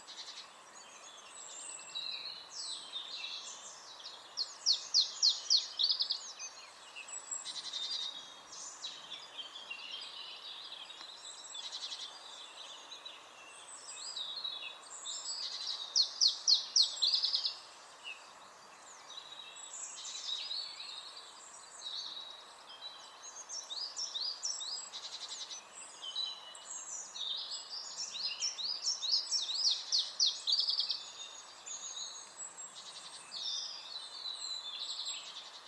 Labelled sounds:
Iberian Chiffchaff (Phylloscopus ibericus)
- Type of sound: song